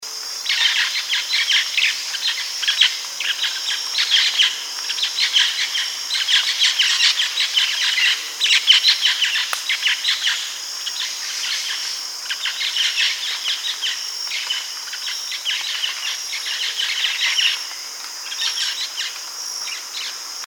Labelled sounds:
Scaly-headed Parrot (Pionus maximiliani)
- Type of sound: flight call
- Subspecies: melanoblepharus
- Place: Reserva Ecológica de Guapiaçu, RJ, Brazil
- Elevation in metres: 35
- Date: 2005-04-10 09:00
- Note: A small flock flying over